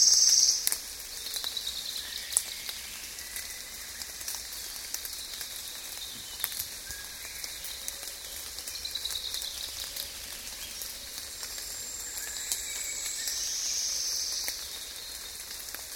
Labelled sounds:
Wood Warbler (Phylloscopus sibilatrix)
- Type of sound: song